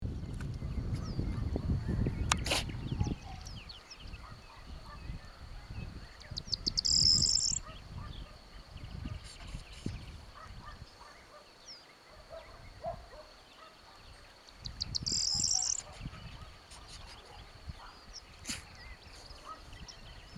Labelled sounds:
Corn Bunting (Emberiza calandra)
- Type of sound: song
- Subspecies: calandra
- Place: Toky, Pidvolochys'kyi district, Ternopil's'ka oblast, Ukraine
- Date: 2020-05-17 18:53